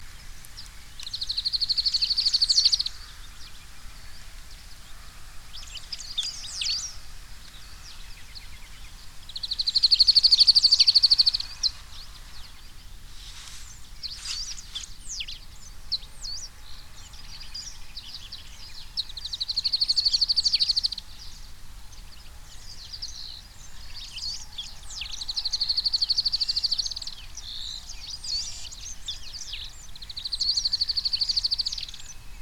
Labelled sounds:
Long-tailed Cinclodes (Cinclodes pabsti)
- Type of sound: song
- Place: Aparados da Serra, Rio Grande do Sul, Brazil
- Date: 2005-08-04 07:30
- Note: ID certainty 100%. (Archiv. tape 380 side A track 17 seq. B)